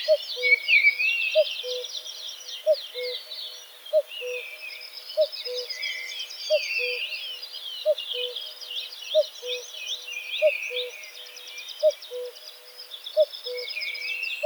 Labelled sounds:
Common Cuckoo (Cuculus canorus)